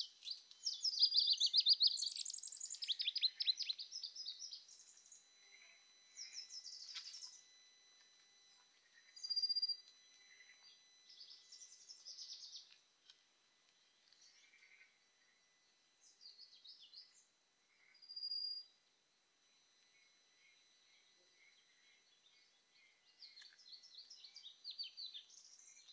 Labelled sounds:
Pallas's Leaf Warbler (Phylloscopus proregulus)
- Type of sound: song